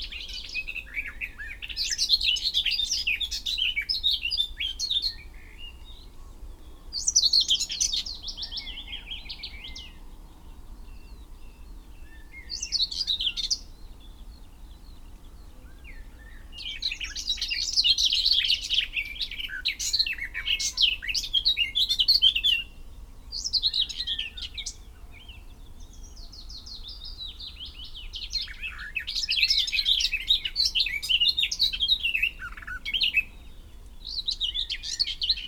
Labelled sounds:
Garden Warbler (Sylvia borin)
- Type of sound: song